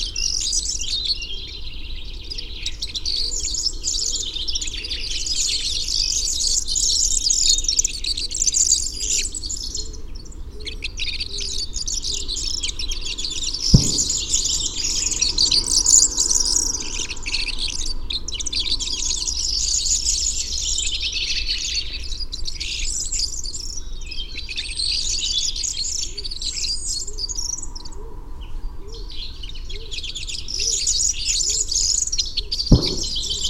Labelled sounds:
Corn Bunting (Emberiza calandra)